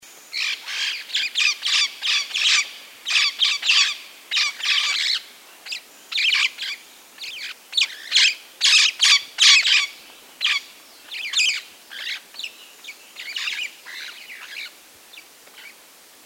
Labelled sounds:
Red-billed Parrot (Pionus sordidus)
- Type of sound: call
- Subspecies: mindoensis
- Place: Tandayapa Valley, Pichincha, Ecuador
- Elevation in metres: 2250
- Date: 2001-02-10 09:00
- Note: Calls from a flock in flight. Ridgely and Greenfield (2001) do not recognize mindoensis, in which case the subspecies would be corallinus